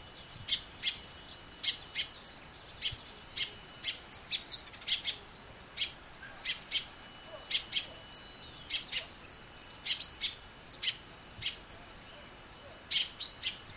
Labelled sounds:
Flame-rumped Tanager (Ramphocelus flammigerus)